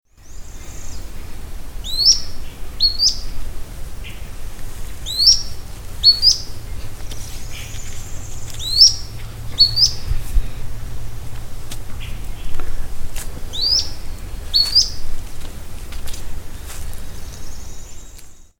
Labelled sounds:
Grey-bellied Spinetail (Synallaxis cinerascens)
- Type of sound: song
- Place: Canela, Rio Grande do Sul, Brazil
- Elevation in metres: 800
- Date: 2008-01-11 08:00